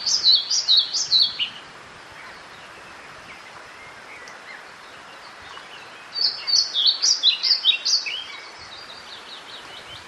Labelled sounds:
European Pied Flycatcher (Ficedula hypoleuca)
- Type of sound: song